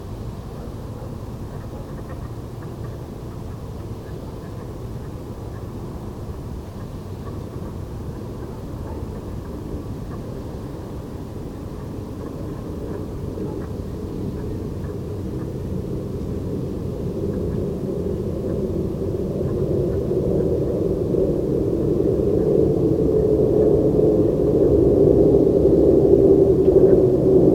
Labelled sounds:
Brant Goose (Branta bernicla)
- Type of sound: nocturnal flight call
- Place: Arrondissement de Caen (near Feuguerolles-Bully), Calvados, Normandie, France
- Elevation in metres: 60
- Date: 2021-10-13 23:44